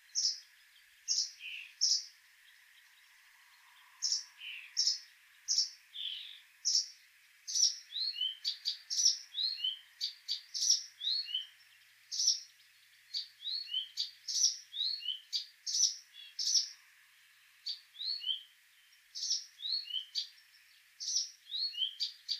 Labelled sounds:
Blyth's Reed Warbler (Acrocephalus dumetorum)
- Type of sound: song